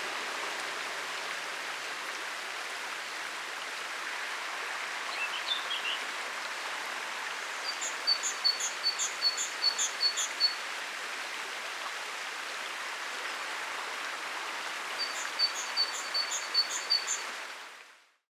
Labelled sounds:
Great Tit (Parus major)
- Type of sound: song